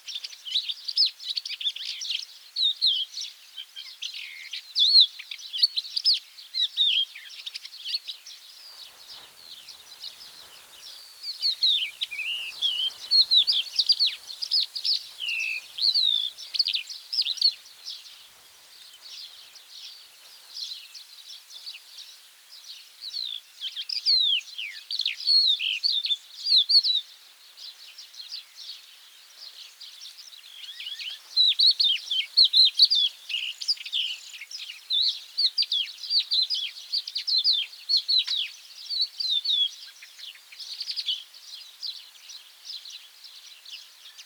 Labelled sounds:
Crested Lark (Galerida cristata)